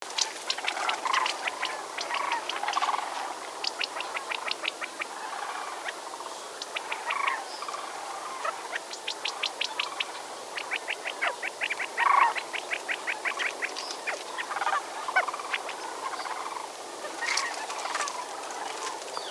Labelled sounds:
California Quail (Callipepla californica)
- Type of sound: call
- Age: adult
- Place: NW Oak Island Rd, Sauvie Island, Multnomah County, Oregon, United States
- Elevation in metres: 10
- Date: 2019-11-06 11:52